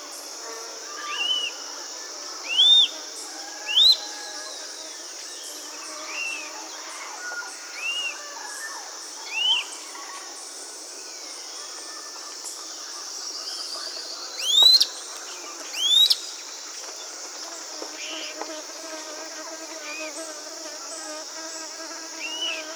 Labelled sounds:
Zimmer's Flatbill (Tolmomyias assimilis)
- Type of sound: song